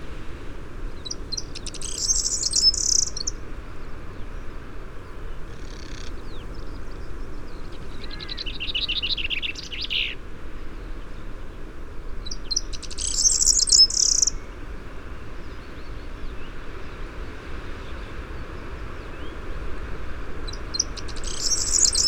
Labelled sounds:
Corn Bunting (Emberiza calandra)
- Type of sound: song